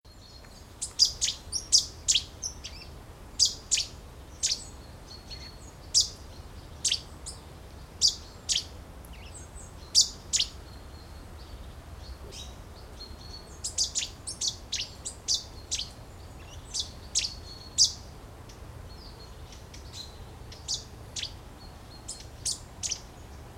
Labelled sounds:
Cetti's Warbler (Cettia cetti)
- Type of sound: song
- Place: Chaves, Vila Real, Portugal
- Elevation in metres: 350
- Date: 2016-09-05 09:30